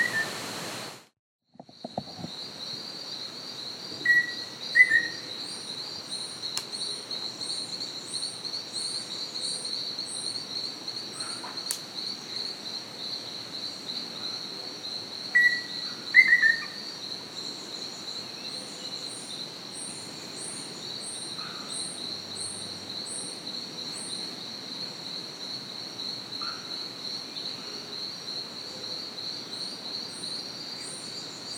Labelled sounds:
Black-faced Antthrush (Formicarius analis)
- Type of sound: song